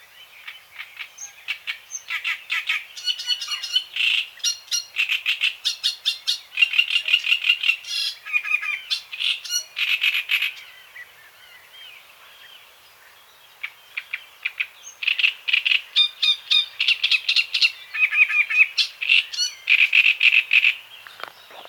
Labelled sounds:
Great Reed Warbler (Acrocephalus arundinaceus)
- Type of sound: song